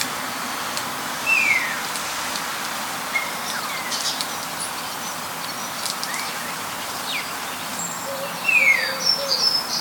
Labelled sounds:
Common Starling (Sturnus vulgaris)
- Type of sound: call, whistle
- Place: Epsom and Ewell District (near Epsom), Surrey, England, United Kingdom
- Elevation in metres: 40
- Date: 2023-02-02 07:30